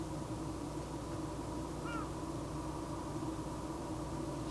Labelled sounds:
Eurasian Bittern (Botaurus stellaris)
- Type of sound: flight call, nocturnal flight call
- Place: Coudray, Mayenne, Pays de la Loire, France
- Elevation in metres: 70
- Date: 2021-11-18 01:30